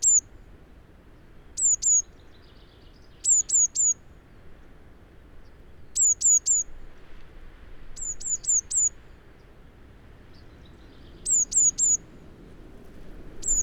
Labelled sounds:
Eurasian Blue Tit (Cyanistes caeruleus)
- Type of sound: call